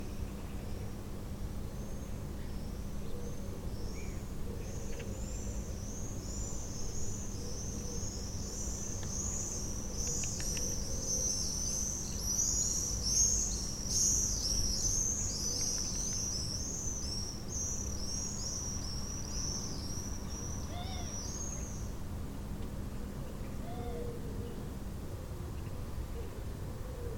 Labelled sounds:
Common Swift (Apus apus)
- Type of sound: call, flight call
- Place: Great Britain, Dorking, Surrey, England, United Kingdom
- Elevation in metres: 50
- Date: 2020-07-18 06:00
- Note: Recorded using Olympus LS-P1 and a clippy EM172 microphone. No modifications to the recording